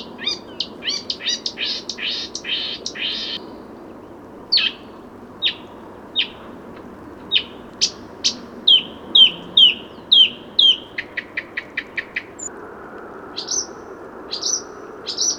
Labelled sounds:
Marsh Warbler (Acrocephalus palustris)
- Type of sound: song